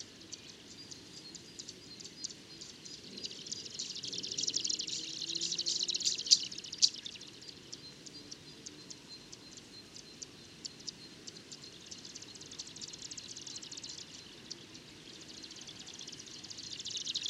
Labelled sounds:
Marsh Grassbird (Helopsaltes pryeri)
- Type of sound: song